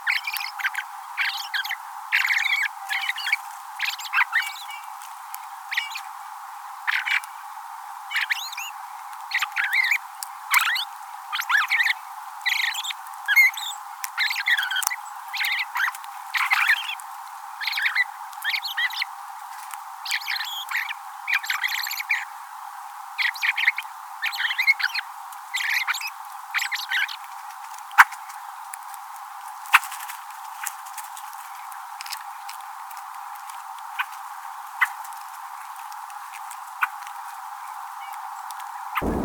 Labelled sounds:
Fieldfare (Turdus pilaris)